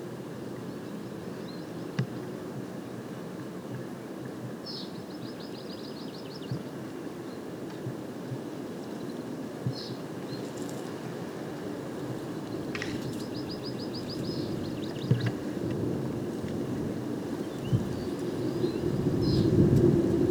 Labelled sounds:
Hawaii Amakihi (Chlorodrepanis virens)
- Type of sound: call